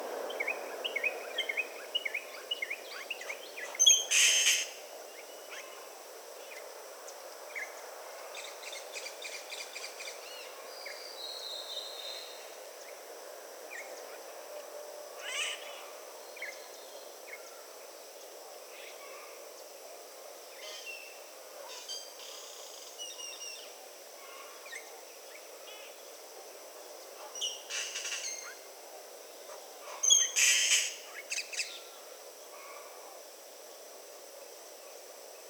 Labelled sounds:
Mexican Cacique (Cassiculus melanicterus)
- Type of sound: call
- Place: Barra de Potosí, Petatlán, Guerrero, Mexico
- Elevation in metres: 10
- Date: 2020-02-23 07:00
- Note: mic MA1Len 13, en tascam DR40x